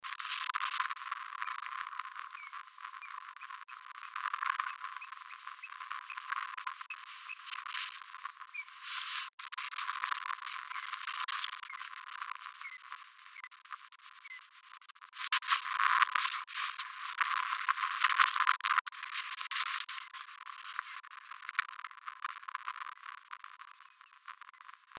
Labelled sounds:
Eurasian Dotterel (Charadrius morinellus)
- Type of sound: flight call
- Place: Zb. Wonieść, Gmina Śmigiel, Kościan County, Greater Poland Voivodeship, Poland
- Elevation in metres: 70
- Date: 2013-09-22 10:00
- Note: High and low frequencies are cut